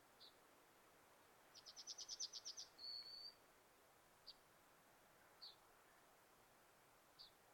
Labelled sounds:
Yellowhammer (Emberiza citrinella)
- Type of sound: song
- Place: Sobibór Forest, Włodawa, włodawski, lubelskie, Poland
- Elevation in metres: 170
- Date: 2022-02-22 07:15
- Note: edge of forest and meadow